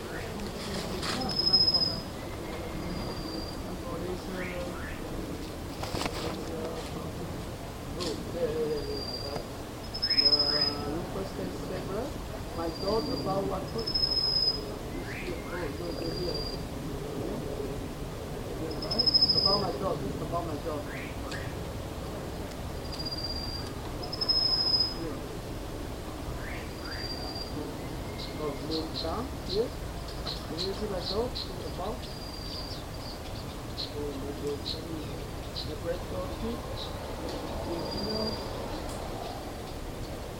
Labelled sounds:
Taiwan Scimitar Babbler (Pomatorhinus musicus)
- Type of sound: call
- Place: Taiwan, Nantou County, Taiwan Province
- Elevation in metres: 1100
- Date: 2020-02-12 07:30